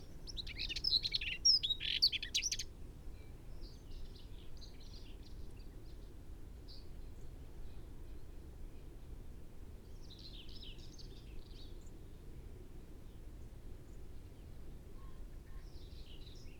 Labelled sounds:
Common Whitethroat (Curruca communis)
- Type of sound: song
- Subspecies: communis
- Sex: male
- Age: adult
- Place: Ryedale District (near Helperthorpe), North Yorkshire, England, United Kingdom
- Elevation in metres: 80
- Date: 2021-06-05 05:42
- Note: Whitethroat call ... song ... dpa 4060s in parabolic to MixPre3 ... not edited ... background noise